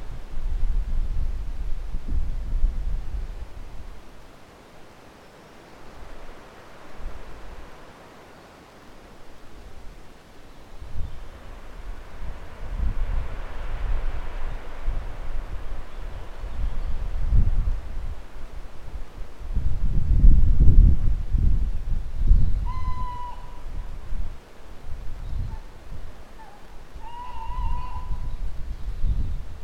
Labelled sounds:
Tawny Owl (Strix aluco)
- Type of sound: song